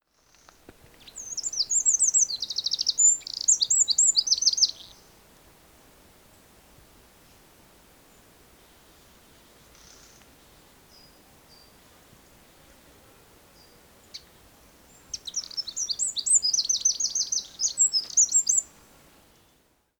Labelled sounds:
Eurasian Wren (Troglodytes troglodytes)
- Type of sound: song
- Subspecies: kabylorum
- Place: Djebel Statir, Ouergech, Ghardimaou, Gouvernorat de Jendouba, Tunisia
- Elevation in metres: 1100
- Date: 2015-11-13 12:30